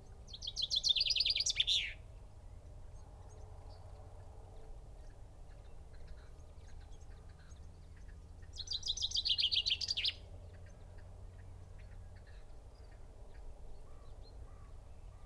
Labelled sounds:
Common Chaffinch (Fringilla coelebs)
- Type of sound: song